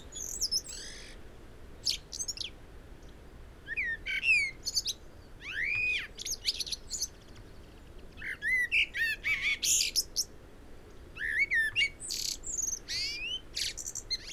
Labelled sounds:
Common Blackbird (Turdus merula)
- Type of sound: song